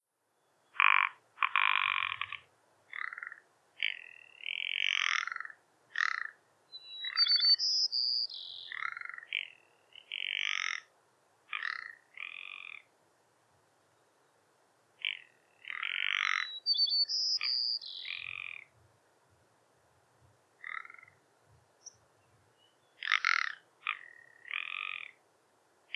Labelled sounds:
Rock Ptarmigan (Lagopus muta)
- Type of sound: call
- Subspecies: nelsoni
- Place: Yukon, Unorganized, Yukon, Yukon Territory, Canada
- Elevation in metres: 1300
- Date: 2017-06-02 7:45